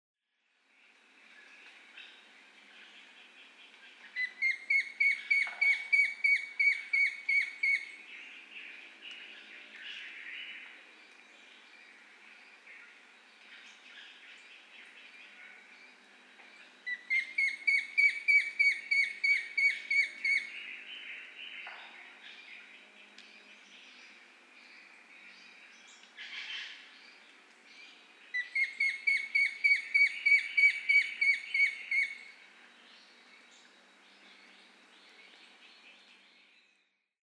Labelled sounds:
Rufous-thighed Hawk (Accipiter erythronemius)
- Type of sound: song
- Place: Parque Natural Augusto Rushi, São José dos Campos, SP, Brazil
- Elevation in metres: 750
- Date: 2015-08-23 10:30